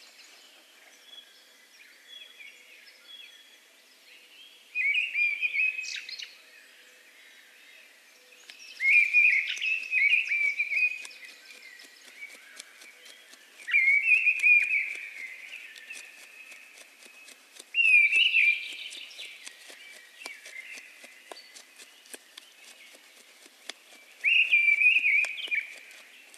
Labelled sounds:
Mistle Thrush (Turdus viscivorus)
- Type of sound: song